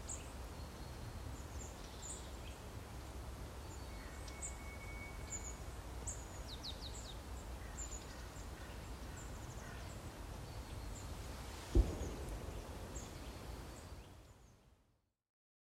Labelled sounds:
Long-tailed Tit (Aegithalos caudatus)